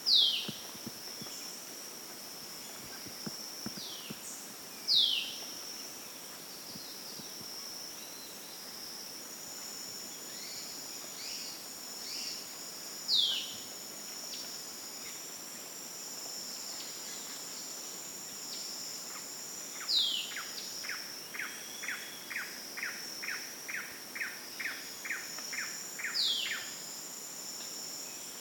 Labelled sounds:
Fulvous Shrike-Tanager (Lanio fulvus)
- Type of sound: call